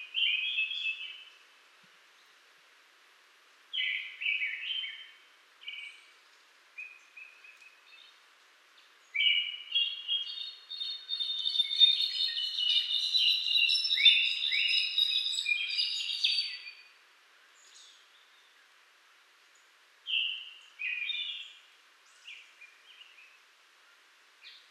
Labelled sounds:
Black Thrush (Turdus infuscatus)
- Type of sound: song